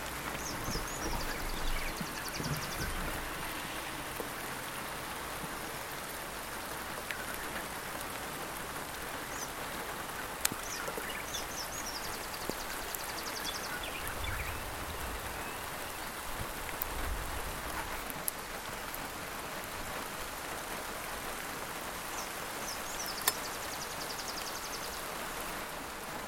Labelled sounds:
Olive-bellied Sunbird (Cinnyris chloropygius)
- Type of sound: song
- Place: Road to Pico Basile Malabo, Equatorial Guinea
- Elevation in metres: 300
- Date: 2016-10-26 07:30
- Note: Is this Northern double collared sunbird ?